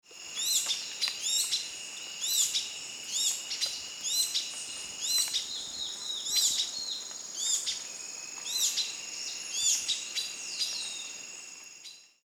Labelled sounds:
Silver-beaked Tanager (Ramphocelus carbo)
- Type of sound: call
- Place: Régina, French Guiana
- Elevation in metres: 60
- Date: 2010-09-14